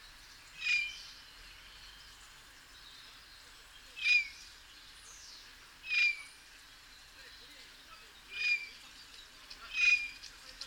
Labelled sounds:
Eurasian Jay (Garrulus glandarius)
- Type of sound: call
- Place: Toulouse, Haute-Garonne, Occitanie, France
- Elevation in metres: 140
- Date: 2018-03-28 09:33